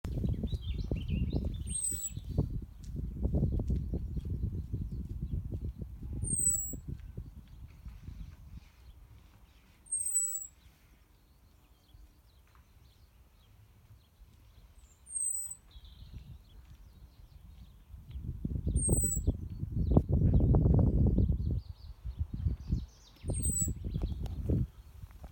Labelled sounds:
Common Blackbird (Turdus merula)
- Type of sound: call
- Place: Home, Highland Council, Scotland, United Kingdom
- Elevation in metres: 70
- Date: 2020-04-13 15:00